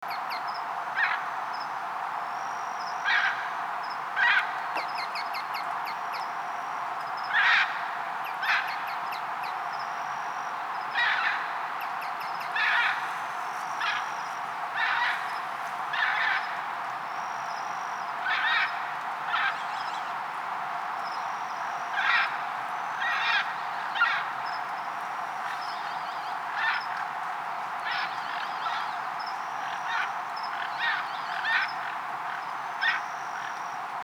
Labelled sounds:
Hyacinth Macaw (Anodorhynchus hyacinthinus)
- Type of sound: song
- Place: Aquidauana, Aquidauana, Mato Grosso do Sul, Brazil
- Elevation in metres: 160
- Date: 2021-04-27 06:30